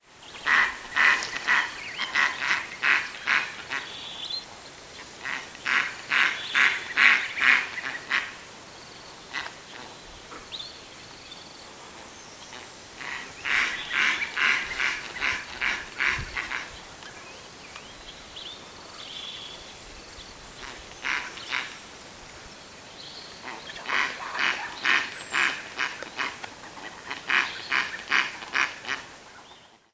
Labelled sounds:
African Black Duck (Anas sparsa)
- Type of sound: call
- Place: Bathurst, South Africa
- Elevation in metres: 260
- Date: 2019-03-30 07:47
- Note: Four birds in a forest stream, swimming about and bobbing heads